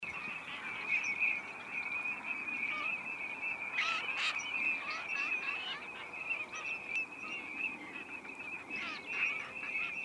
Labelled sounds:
Eurasian Teal (Anas crecca)
- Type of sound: call
- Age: adult
- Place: Borough of Colchester (near Great Wigborough), Essex, England, United Kingdom
- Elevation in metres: 20
- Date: 2020-01-18 10:00
- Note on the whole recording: Though I could see the birds, the light and distance made it hard to identify them. I don't think this is the whistling of widgeon. Could they have been teal (Anas crecca)? There was a lot of background noise. I have cut out as much as possible and used the high pass filter to reduce further. Many thanks, David Many thanks to Alexander Henderson for confirmation of the species